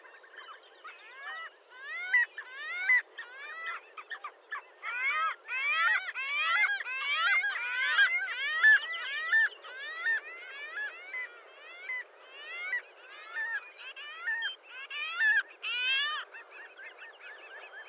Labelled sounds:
Parasitic Jaeger (Stercorarius parasiticus)
- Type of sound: flight call
- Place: Slettnes, Norrkinn, Finnmark., Norway
- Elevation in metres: 30
- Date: 2017-06-02 08:30